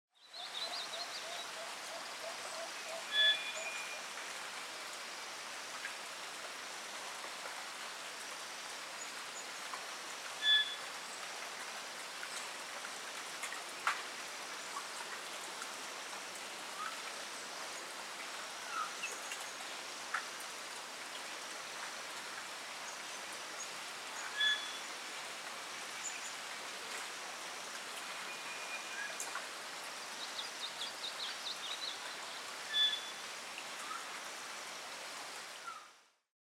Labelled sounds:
Loria's Satinbird (Cnemophilus loriae)
- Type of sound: song?
- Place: Mananda ridge, upper Hegigio R basin, Hela Prov, Papua New Guinea
- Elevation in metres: 1950
- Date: 2013-08-16 16:35